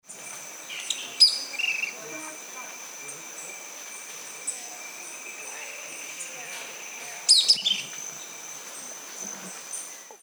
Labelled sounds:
Round-tailed Manakin (Ceratopipra chloromeros)
- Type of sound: call
- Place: Pantiacolla Lodge, Madre de Dios, Peru
- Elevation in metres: 420
- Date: 2019-09-27 12:20